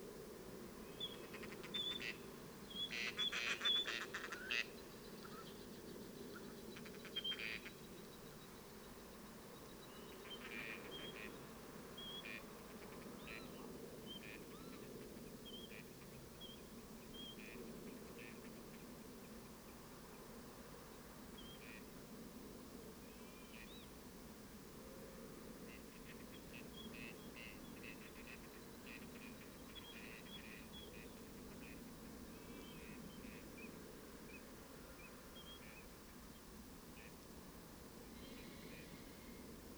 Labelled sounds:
Gadwall (Mareca strepera)